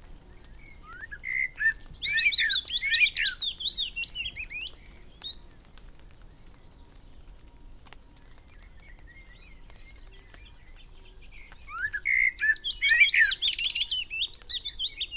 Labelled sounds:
Common Blackbird (Turdus merula)
- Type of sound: song